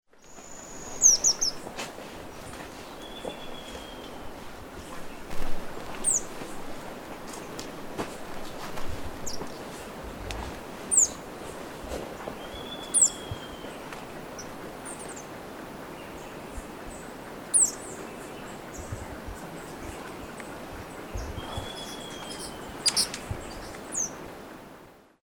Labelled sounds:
Handsome Flycatcher (Nephelomyias pulcher)
- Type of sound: call
- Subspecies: bellus
- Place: Napo: upper Cordillera de los Huacamayos, Ecuador
- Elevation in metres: 2200